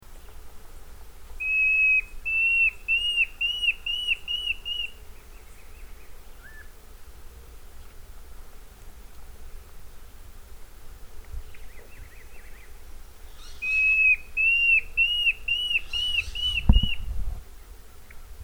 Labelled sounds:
Tufted Antshrike (Mackenziaena severa)
- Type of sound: song
- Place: Forestal Belga (Cruce Caballero), San Pedro, Misiones, Argentina
- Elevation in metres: 420
- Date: 2019-10-11 10:00
- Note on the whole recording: BLL516-11 "AVES ARGENTINAS/AOP Inventario Fauna"